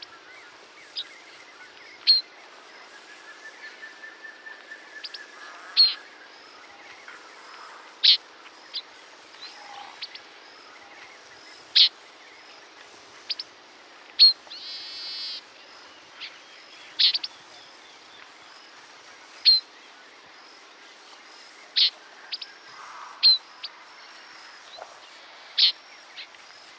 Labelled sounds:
Red-breasted Blackbird (Leistes militaris)